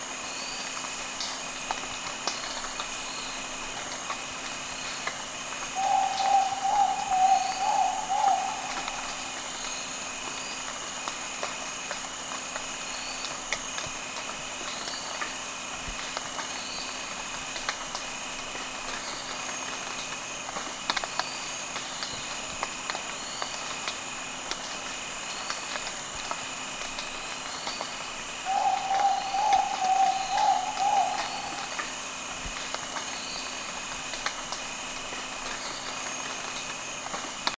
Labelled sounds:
Snethlage's Antpitta (Hylopezus paraensis)
- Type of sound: canto